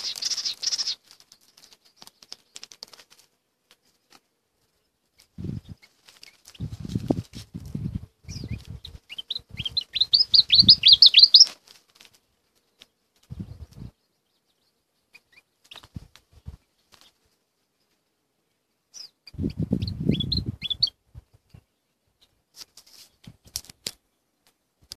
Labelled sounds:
Victorin's Warbler (Cryptillas victorini)
- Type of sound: song